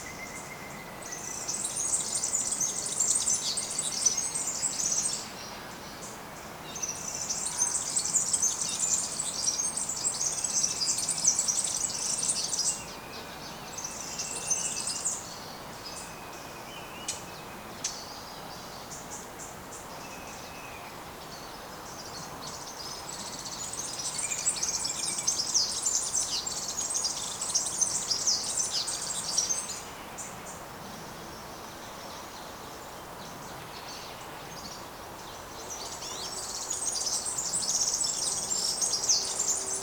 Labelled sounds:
European Serin (Serinus serinus)